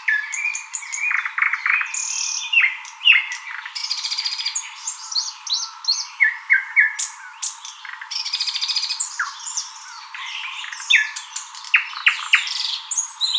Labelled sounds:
Thrush Nightingale (Luscinia luscinia)
- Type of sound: song